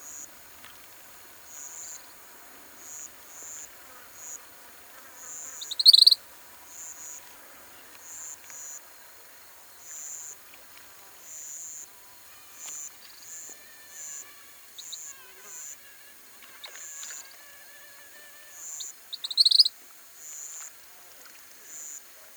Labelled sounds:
Grey Kingbird (Tyrannus dominicensis)
- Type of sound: call